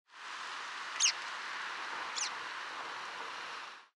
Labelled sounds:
Blyth's Pipit (Anthus godlewskii)
- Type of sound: call
- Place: Bokkapuram area, The Nilgiris County, Tamil Nadu, India
- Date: 2017-04-17 16:30